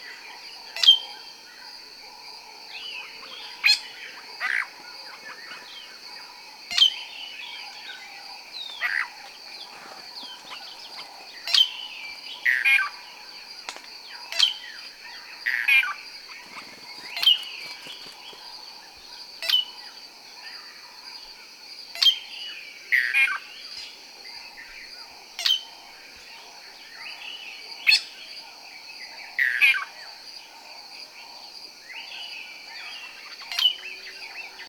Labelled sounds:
Fork-tailed Drongo (Dicrurus adsimilis)
- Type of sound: song